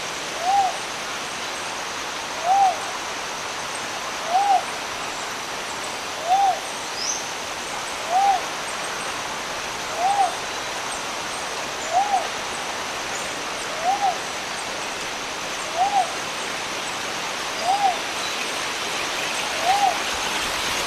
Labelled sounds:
Sultan's Cuckoo-Dove (Macropygia doreya)
- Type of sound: call
- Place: Gunung Mahawu, Minahasa, North Sulawesi, Indonesia
- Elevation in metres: 1300
- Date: 2013-09-25 09:00